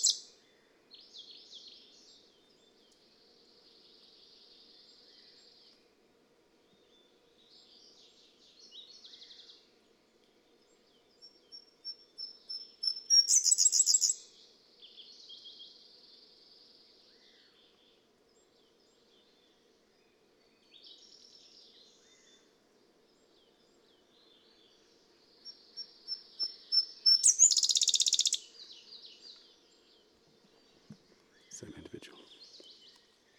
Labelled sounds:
Indian Blue Robin (Larvivora brunnea)
- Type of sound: song